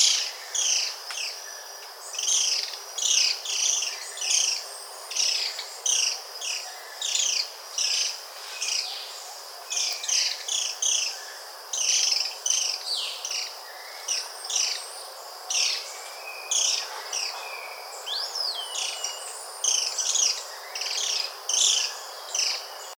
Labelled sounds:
Orange-collared Manakin (Manacus aurantiacus)
- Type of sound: call